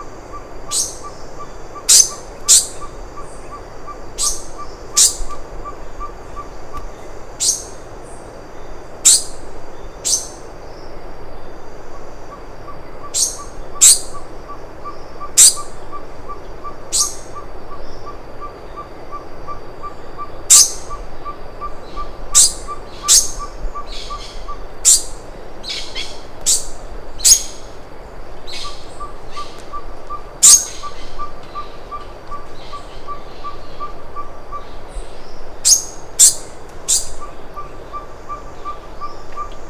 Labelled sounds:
Black-cheeked Gnateater (Conopophaga melanops)
- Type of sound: call